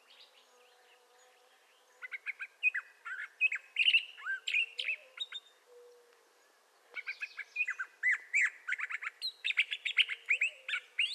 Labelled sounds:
Curve-billed Thrasher (Toxostoma curvirostre)